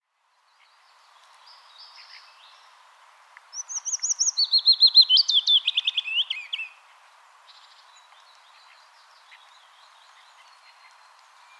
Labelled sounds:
Willow Warbler (Phylloscopus trochilus)
- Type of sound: song
- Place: Pumphusberget, Ågesta, Sweden
- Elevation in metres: 10
- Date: 2020-05-08 11:00